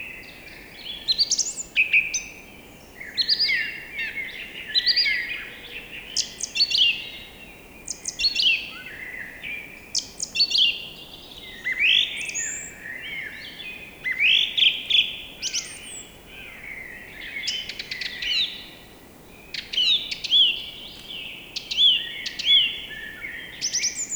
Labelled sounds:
Song Thrush (Turdus philomelos)
- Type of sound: song